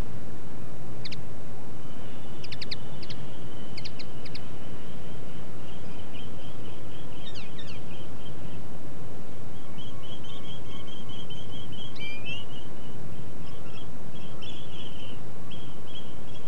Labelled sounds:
Common Linnet (Linaria cannabina)
- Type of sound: flight call